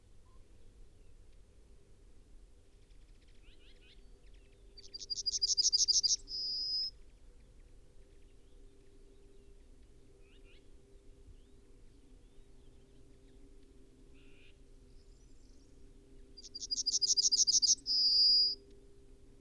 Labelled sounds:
Yellowhammer (Emberiza citrinella)
- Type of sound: song